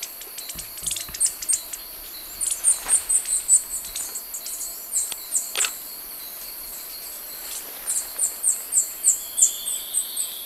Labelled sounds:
Grey-crowned Tetraka (Xanthomixis cinereiceps)